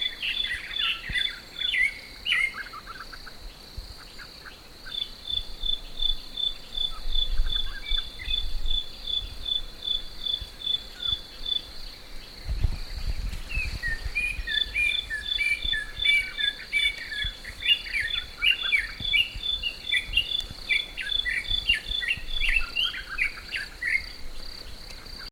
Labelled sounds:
Fernando Po Batis (Batis poensis)
- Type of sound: song